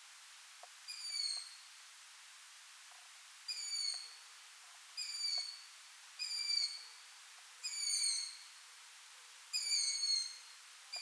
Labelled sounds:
Long-eared Owl (Asio otus)
- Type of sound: begging call